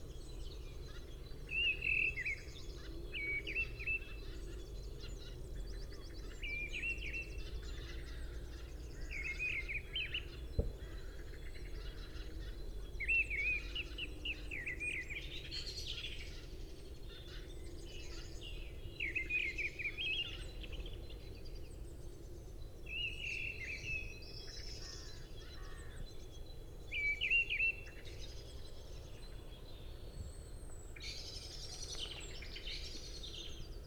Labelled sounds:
Mistle Thrush (Turdus viscivorus)
- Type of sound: song